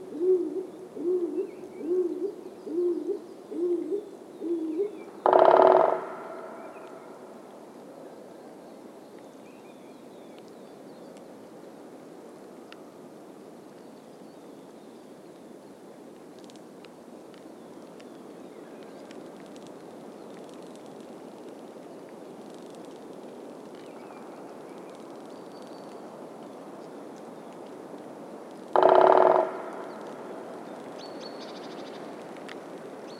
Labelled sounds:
Stock Dove (Columba oenas)